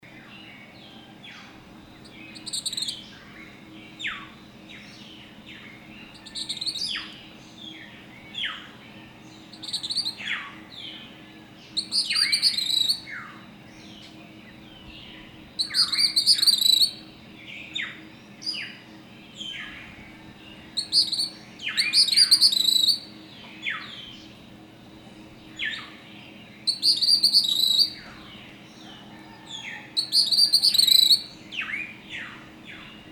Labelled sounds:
Grey Kingbird (Tyrannus dominicensis)
- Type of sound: call, dawn song
- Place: Hacienda Juanita's, W of Maricao, Puerto Rico
- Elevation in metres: 500
- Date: 2009-04-02 5:50
- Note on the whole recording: Interrupted from giving natural dawn song by my presence. After a few calls, it returned to dawn song. This was in the light of sodium lamps in the driveway of the lodge